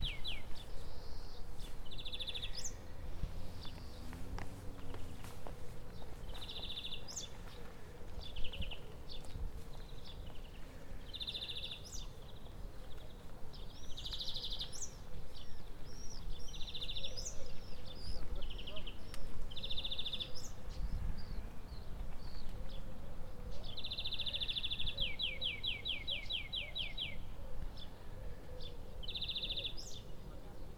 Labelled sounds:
European Greenfinch (Chloris chloris)
- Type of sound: song
- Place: Tarragonès (near Cambrils), Tarragona, Catalunya, Spain
- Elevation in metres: 30
- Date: 2020-05-17 09:00